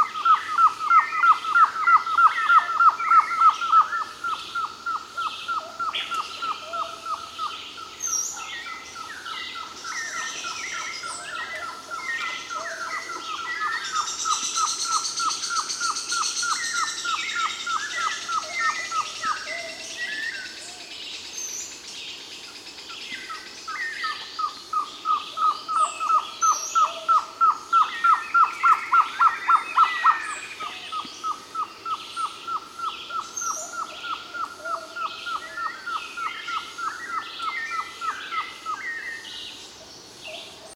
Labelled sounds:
Surucua Trogon (Trogon surrucura)
- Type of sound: song